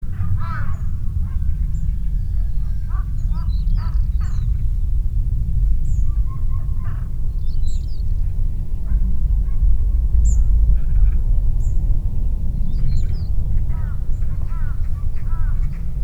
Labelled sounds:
Olive-backed Pipit (Anthus hodgsoni)
- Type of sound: flight call
- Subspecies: yunnanensis
- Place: Yasnoye, gorod Artem, Primorskiy kray, Russian Federation
- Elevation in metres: 20
- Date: 2015-04-21 05:30